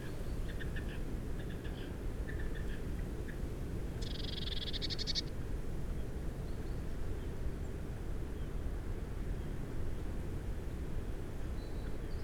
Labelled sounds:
Eurasian Blue Tit (Cyanistes caeruleus)